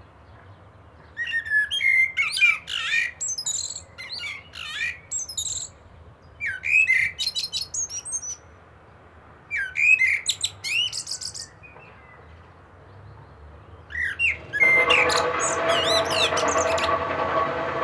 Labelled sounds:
Common Blackbird (Turdus merula)
- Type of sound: song